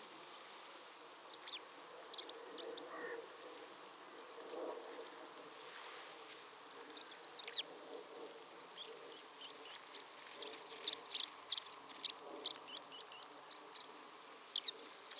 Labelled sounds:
Eurasian Skylark (Alauda arvensis)